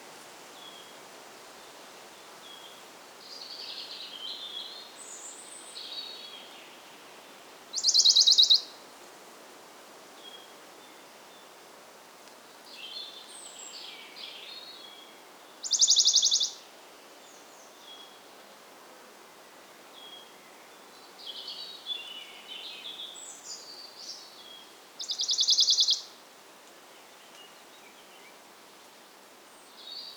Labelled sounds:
Western Bonelli's Warbler (Phylloscopus bonelli)
- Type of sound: song